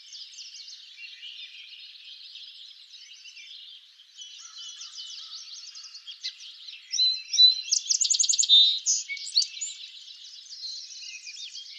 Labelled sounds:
Song Sparrow (Melospiza melodia)
- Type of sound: song